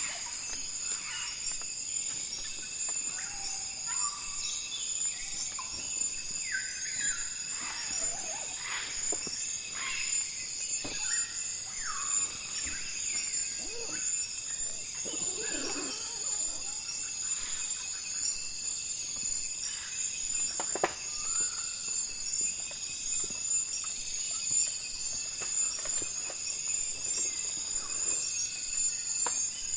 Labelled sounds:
Grey Parrot (Psittacus erithacus)
- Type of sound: song